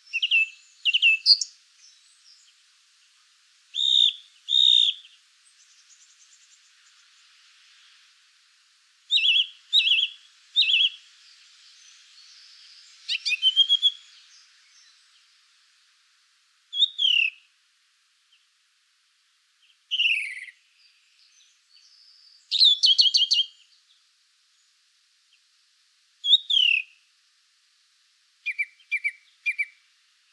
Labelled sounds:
Song Thrush (Turdus philomelos)
- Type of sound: song